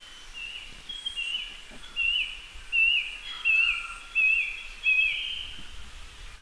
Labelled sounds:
Brush Cuckoo (Cacomantis variolosus)
- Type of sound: call
- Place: Capertee Valley, NSW, Australia
- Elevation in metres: 400
- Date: 2016-10-29 09:30
- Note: Typical advertising call followed by second bird responding with trill call